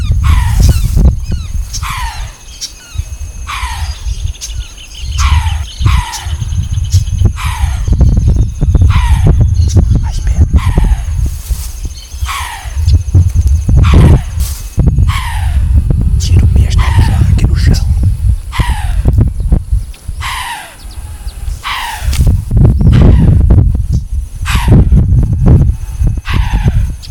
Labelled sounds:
Jabiru (Jabiru mycteria)
- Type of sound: alarm call
- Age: juvenile
- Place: Goiânia, Goiânia, Goiás, Brazil
- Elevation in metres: 700
- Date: 2020-04-05 15:30
- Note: Ave jovem chegou com um bando misto aqui na piscicultura próximo ao rio Meia Ponte - Ave não conseguiu alçar voo junto com seus pares e foi ficando... foi sendo alimentada por peixes pelo pessoal que cuida dos tanques. Acabou se aperfeiçoando á presença humana. Hoje anda com os tratadores de peixes por todos os lados ... Voa de um tanque a outro mas nunca deixa a are. Esta sempre ao lado das edificações humanas . Entra e sai das instalações sem medo ... ave protegida pelos moradores da piscicultura